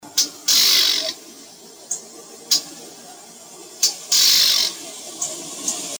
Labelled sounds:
Blyth's Reed Warbler (Acrocephalus dumetorum)
- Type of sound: alarm call, call
- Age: adult, juvenile
- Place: Säter Municipality, Dalarnas län, Sweden
- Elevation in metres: 110
- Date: 2018-07-26 19:30
- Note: NEW VOCALIZATION !!! An upset adult Acrocephalus dumetorum gives alarm, it has food in its bill. About two week old juveniles are hidden in the high herb vegetation. Here they call with a new call that is not known until now: a sharp "zitt" that is so high in pitch and so thin that it is difficult to perceive. It reminds of the sharp short sound that Coccothraustes coccothraustes utter in flight. The sharp sound is heard three times on this recording